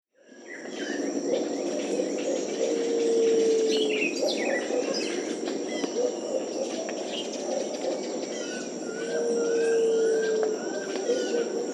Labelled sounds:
Grey-chested Dove (Leptotila cassinii)
- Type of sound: song
- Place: La Selva biological station, Heredia, Costa Rica
- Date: 2010-03-13 06:45
- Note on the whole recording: (Background: Streak-crowned Woodcreeper, Fasciated Antshriker, Greyish Saltator)